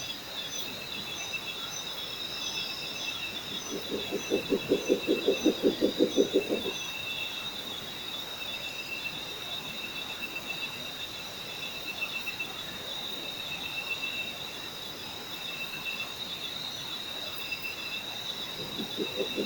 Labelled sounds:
Spectacled Owl (Pulsatrix perspicillata)
- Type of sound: alarm call